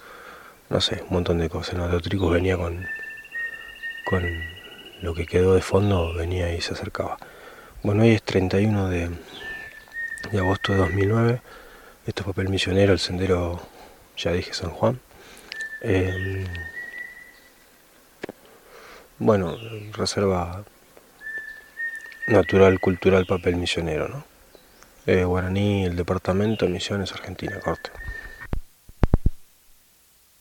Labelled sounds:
Pheasant Cuckoo (Dromococcyx phasianellus)
- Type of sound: song